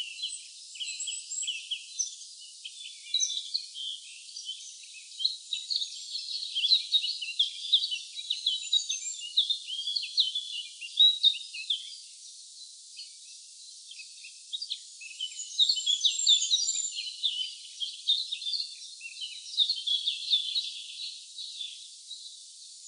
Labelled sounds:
Goldcrest (Regulus regulus)
- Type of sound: song